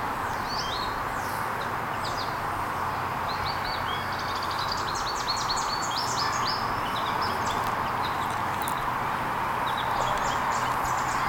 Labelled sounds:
American Goldfinch (Spinus tristis)